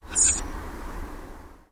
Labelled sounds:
Common Blackbird (Turdus merula)
- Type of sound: call
- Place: Hämeenlahti, Jyväskylä, Central Finland, Finland
- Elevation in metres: 80
- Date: 2008-10-04 07:00